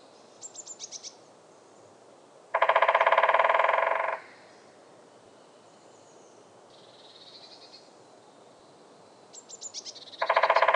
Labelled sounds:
White-backed Woodpecker (Dendrocopos leucotos)
- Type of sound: drumming